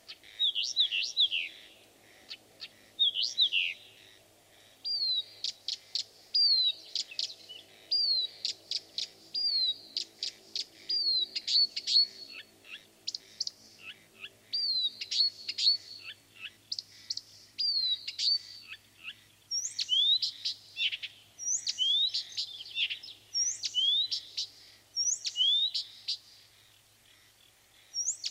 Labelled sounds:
Blyth's Reed Warbler (Acrocephalus dumetorum)
- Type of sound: song